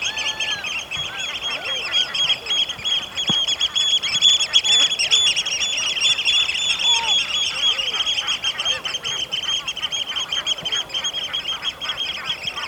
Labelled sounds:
Eurasian Oystercatcher (Haematopus ostralegus)
- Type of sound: display song